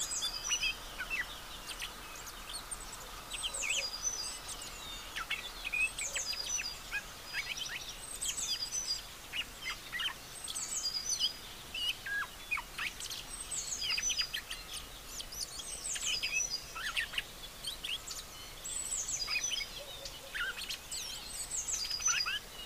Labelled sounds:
Song Thrush (Turdus philomelos)
- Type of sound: subsong